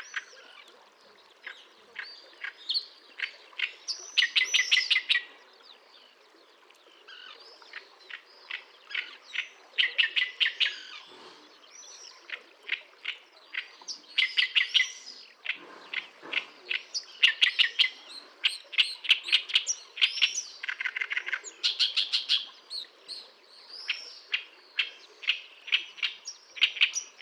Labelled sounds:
Oriental Reed Warbler (Acrocephalus orientalis)
- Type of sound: song